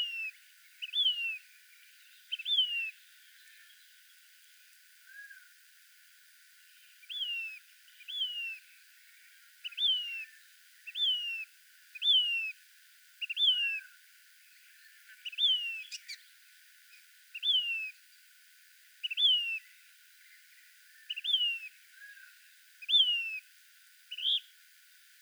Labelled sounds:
Say's Phoebe (Sayornis saya)
- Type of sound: song